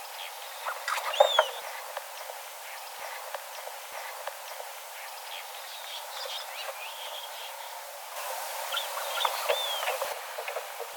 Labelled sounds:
Black-faced Sandgrouse (Pterocles decoratus)
- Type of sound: call
- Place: Babati, Manyara Region, Tanzania
- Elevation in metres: 1200
- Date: 2018-06-14 08:00